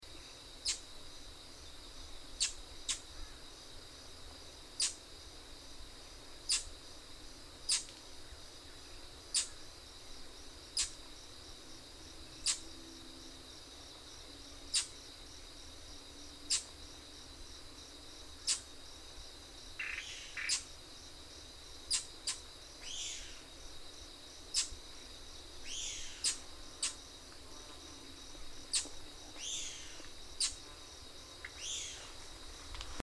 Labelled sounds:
Rufous Gnateater (Conopophaga lineata)
- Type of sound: call
- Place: Santo André, Santo André, São Paulo- Estrada do Sal, Brazil
- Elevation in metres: 750
- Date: 2021-04-08 07:00